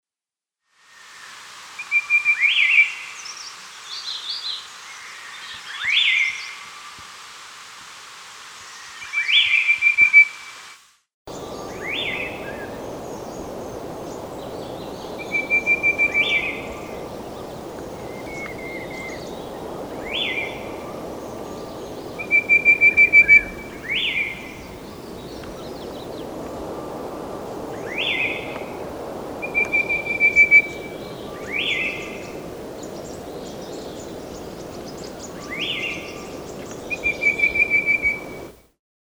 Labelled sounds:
Rufous-capped Babbler (Cyanoderma ruficeps)
- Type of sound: song
- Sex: male
- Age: adult
- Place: Maghan Kharka camp, lower Apsuwa valley, Sankhuwasabha (near Yaphu), Koshi, Eastern Development Region, Nepal
- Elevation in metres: 2500
- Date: 1990-04-03 09:00
- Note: This is the one in a series of recordings that I will upload from an expedition to survey birds in the buffer zone of the proposed Makalu-Barun NP in 1990. Details are published in number 8, Feb. 1993 edition of Forktail, Journal of the Oriental Bird Club. This recording was originally published in edited form on a cassette, Birdsongs of Nepal and, later, the Birdsongs of the Himalayas CD. This is the full recording from my original field cassette